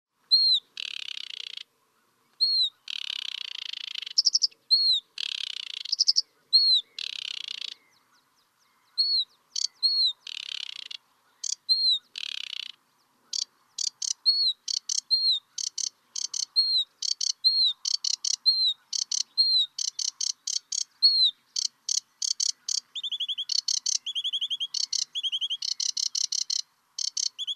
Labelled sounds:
Sedge Warbler (Acrocephalus schoenobaenus)
- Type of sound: song
- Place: Hengstdijk, Hulst, Zeeland, Netherlands
- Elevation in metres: 0
- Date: 2019-05-18 07:40